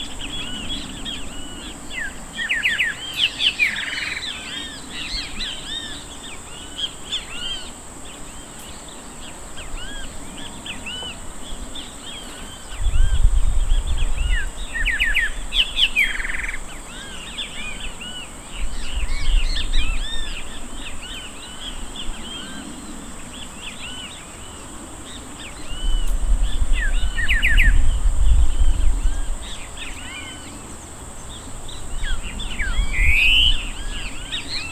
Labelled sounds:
Blue-grey Saltator (Saltator coerulescens)
- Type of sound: song
- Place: Bosque de los Constituyentes, Rosario, Argentina
- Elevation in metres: 20
- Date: 2024-02-11 09:45
- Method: in the hand
- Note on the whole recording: Vocalizando su gran repertorio en las cercanias del Arroyo Ludueña. Singing near the Arroyo Ludueña